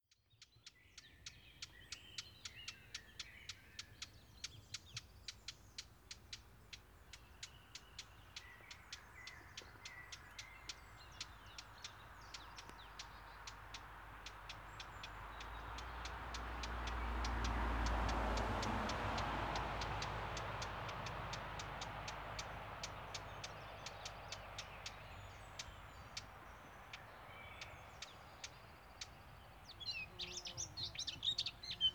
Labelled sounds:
Eurasian Blackcap (Sylvia atricapilla)
- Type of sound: alarm call, song, subsong
- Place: Naturpark Stromberg-Heuchelberg, Baden-Württemberg, Germany
- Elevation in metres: 300
- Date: 2018-04-09 18:59
- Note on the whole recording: Hidden in brush close to ground. Edge of mixed forest close to small meadow